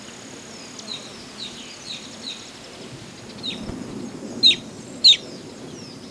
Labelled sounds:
Golden-backed Weaver (Ploceus jacksoni)
- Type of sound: call, song
- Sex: male
- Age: adult
- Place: Lambwe West (near Homa Bay), Lambwe, Homa Bay County, Kenya
- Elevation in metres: 1200
- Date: 2023-06-03 07:00